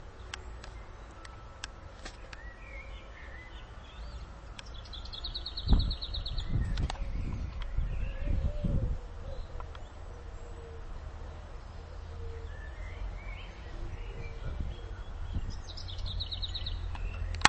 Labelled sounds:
Lesser Whitethroat (Curruca curruca)
- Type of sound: song
- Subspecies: curruca
- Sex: male
- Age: adult
- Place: Gmina Kęty (near Kęty), Powiat oświęcimski, Małopolskie, Poland
- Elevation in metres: 280
- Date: 2021-05-28 13:20
- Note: habitat: garden